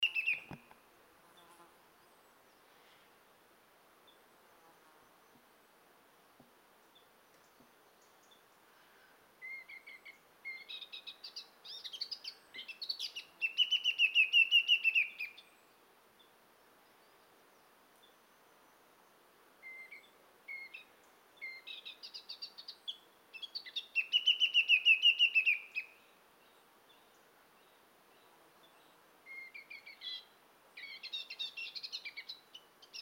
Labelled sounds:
Eurasian Blackcap (Sylvia atricapilla)
- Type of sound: song, Atypical song
- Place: Baix Ebre (near Mas de Barberans), Tarragona, Catalonia, Spain
- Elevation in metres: 1000
- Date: 2022-07-15 08:30